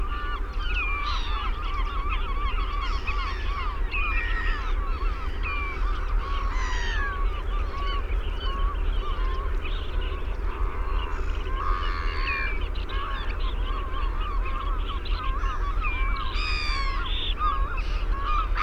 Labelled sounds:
Black-headed Gull (Chroicocephalus ridibundus)
- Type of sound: call
- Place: Suffolk Coastal District (near Gedgrave), Suffolk, England, United Kingdom
- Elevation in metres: 0
- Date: 2000-08-20
- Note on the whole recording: Black-headed gull soundscape ... RSPB Havergate Island ... not filtered ... parabolic ... noisy background